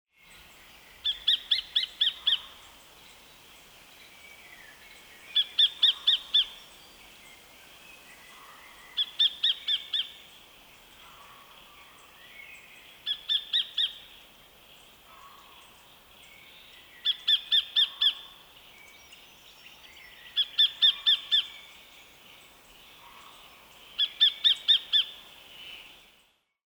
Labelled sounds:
Sacred Kingfisher (Todiramphus sanctus)
- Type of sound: song
- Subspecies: sanctus
- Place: Goldie, Macedon Ranges Shire, Victoria, Australia
- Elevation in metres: 550
- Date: 2020-10-12 08:45